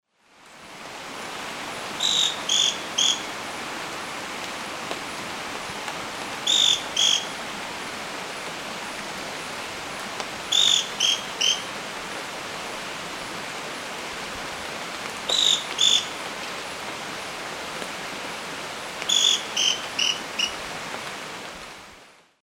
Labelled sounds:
Scale-crested Pygmy Tyrant (Lophotriccus pileatus)
- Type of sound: song
- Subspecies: pileatus
- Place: Napo: Narupa, Ecuador
- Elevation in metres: 1200